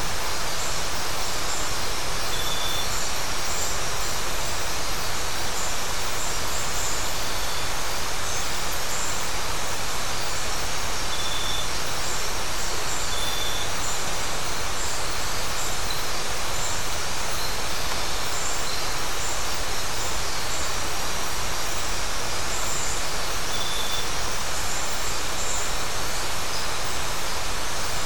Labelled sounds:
Band-bellied Owl (Pulsatrix melanota)
- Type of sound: song